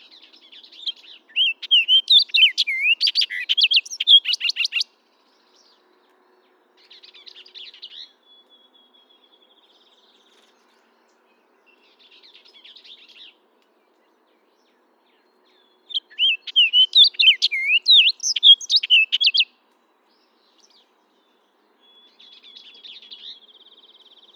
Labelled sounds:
Orchard Oriole (Icterus spurius)
- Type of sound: song